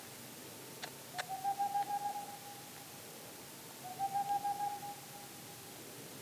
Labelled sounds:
Boreal Owl (Aegolius funereus)
- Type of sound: call
- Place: Grande-Rivière Château, Jura, Bourgogne-Franche-Comté, France
- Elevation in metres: 1100
- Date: 2021-03-30 21:00